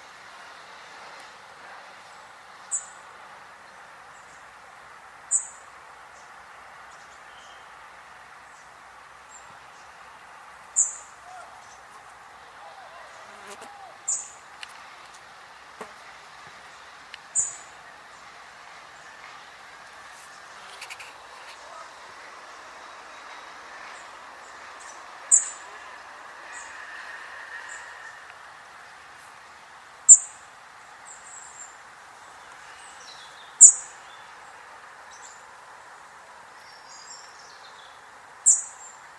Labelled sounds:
European Robin (Erithacus rubecula)